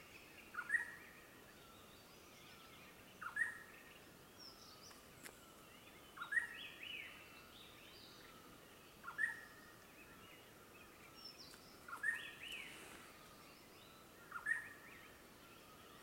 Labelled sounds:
Spot-breasted Scimitar Babbler (Erythrogenys mcclellandi)
- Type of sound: call, song
- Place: Fakim, Kiphire, Nagaland, India
- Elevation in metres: 1900
- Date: 2016-05-02 07:00